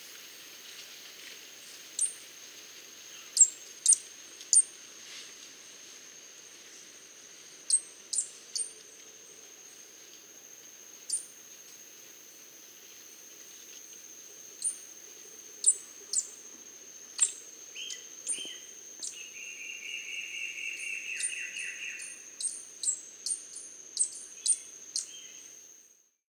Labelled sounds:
Rufous-tailed Hummingbird (Amazilia tzacatl)
- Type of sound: song